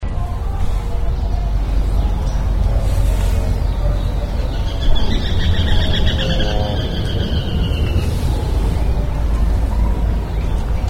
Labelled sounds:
Silvery-throated Spinetail (Synallaxis subpudica)
- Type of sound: song
- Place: Cerro de la Conejera (Bogota), Colombia
- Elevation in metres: 2500
- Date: 2009-07-03 08:00